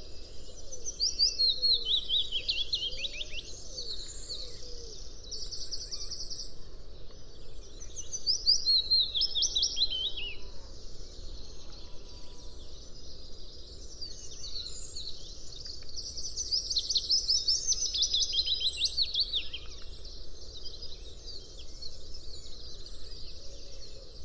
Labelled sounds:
Willow Warbler (Phylloscopus trochilus)
- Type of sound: song